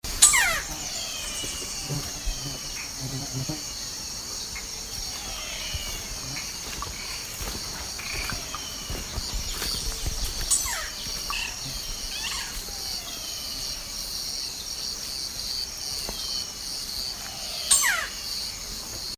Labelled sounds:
Cream-backed Woodpecker (Campephilus leucopogon)
- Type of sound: call
- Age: juvenile
- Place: Parque Nacional Chaco, Chaco, Argentina
- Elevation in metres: 80
- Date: 2016-11-09 11:30
- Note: Adult-sized, possibly independent juvenile, foraging about 20ft up in the trees along the edge of marsh within Chaco gallery forest, about 15m away. Amplified with Audacity